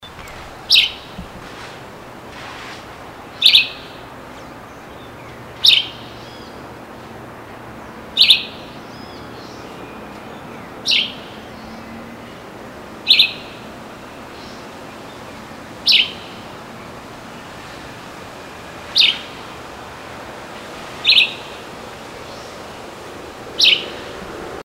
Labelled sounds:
Yellow-green Vireo (Vireo flavoviridis)
- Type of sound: song
- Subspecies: flavoviridis
- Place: Costa Rica Hotel Bougainvillea, San Jose, Costa Rica
- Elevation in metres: 1200
- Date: 2012-06-28